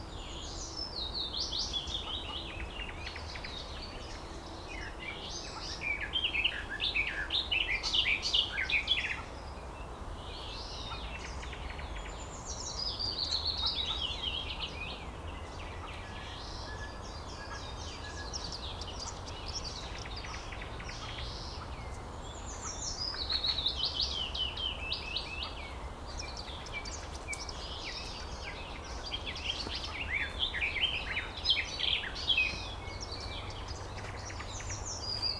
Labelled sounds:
Garden Warbler (Sylvia borin)
- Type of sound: song